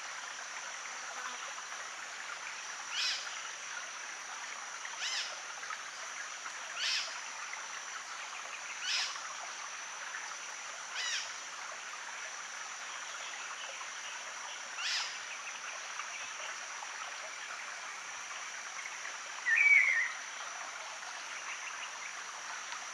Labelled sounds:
Philippine Bulbul (Hypsipetes philippinus)
- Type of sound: song